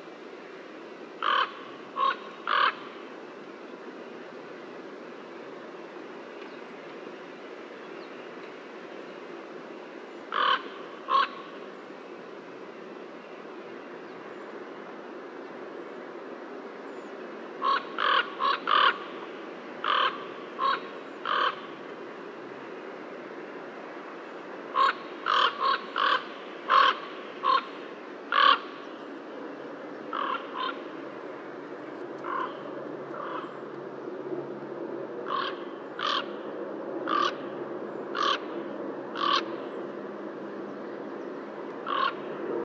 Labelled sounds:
Northern Raven (Corvus corax)
- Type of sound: call